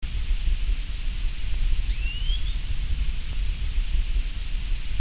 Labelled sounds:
Grey-capped Tyrannulet (Phyllomyias griseocapilla)
- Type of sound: call
- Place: RPPN Prima Luna, Nova Trento, Santa Catarina, Brazil
- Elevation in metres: 800
- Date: 2010-03-25 13:30